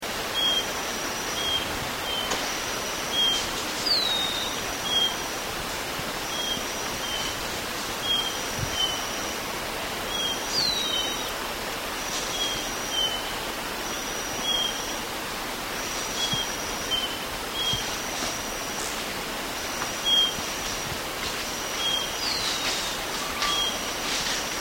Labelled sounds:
Blue-naped Chlorophonia (Chlorophonia cyanea)
- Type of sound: call
- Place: Serranía Bellavista, La Paz, Bolivia
- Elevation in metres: 1250
- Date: 1997-08-25 16:01
- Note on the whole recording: Not seen. Two or three birds. The descending whistles are possibly not of this species. In coffee plantation at 1300 m